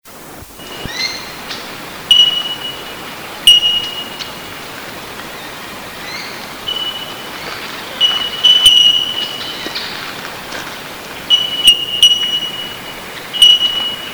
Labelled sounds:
Bell Miner (Manorina melanophrys)
- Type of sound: song
- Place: Wollemi National Park, New South Wales, Australia
- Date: 2007-07-30